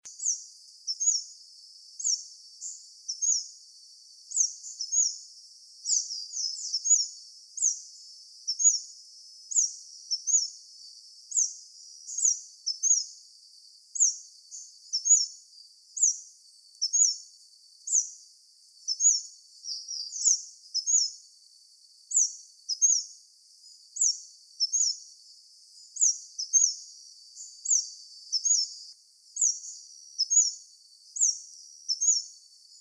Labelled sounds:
Chestnut-vented Conebill (Conirostrum speciosum)
- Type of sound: song
- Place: Brazil Contagem, Minas Gerais, Brazil
- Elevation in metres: 885
- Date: 2011-03-15 06:00